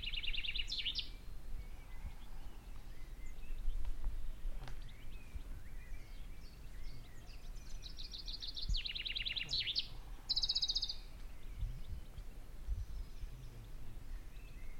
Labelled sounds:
Eastern Bonelli's Warbler (Phylloscopus orientalis)
- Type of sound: song